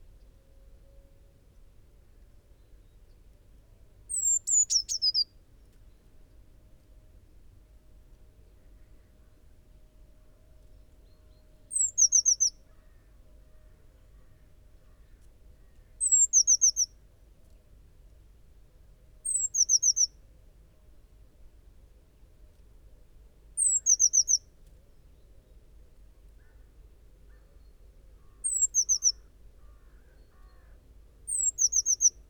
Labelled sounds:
Eurasian Blue Tit (Cyanistes caeruleus)